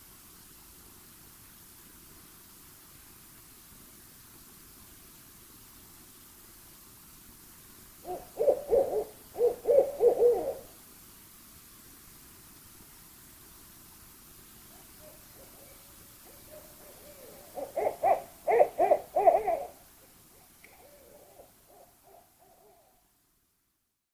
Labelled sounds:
Barred Owl (Strix varia)
- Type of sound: call